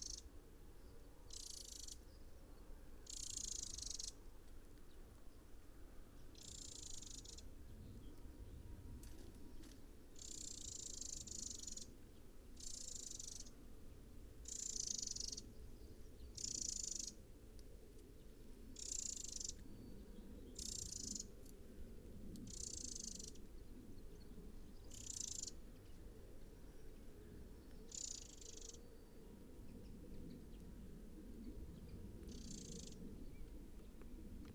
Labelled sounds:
Eurasian Wren (Troglodytes troglodytes)
- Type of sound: call